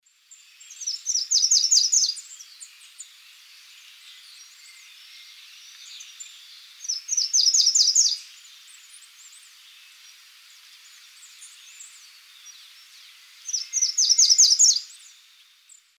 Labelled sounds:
Slate-throated Whitestart (Myioborus miniatus)
- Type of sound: song
- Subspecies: ballux
- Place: Napo: 'Cabañas San Isidro', 1-2 km SW Cosanga, Ecuador
- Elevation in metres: 2050